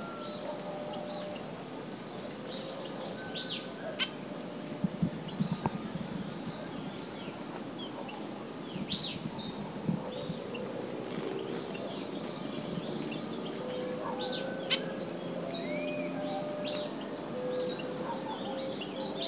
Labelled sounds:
Golden-rumped Euphonia (Chlorophonia cyanocephala)
- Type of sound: call